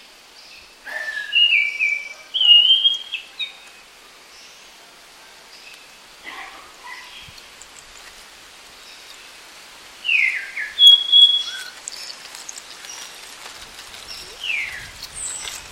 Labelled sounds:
Orange-sided Thrush (Geokichla peronii)
- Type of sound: song